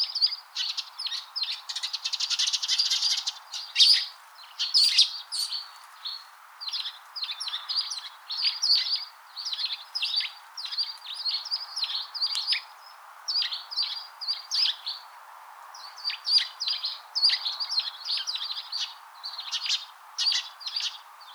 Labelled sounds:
Eurasian Tree Sparrow (Passer montanus)
- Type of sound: call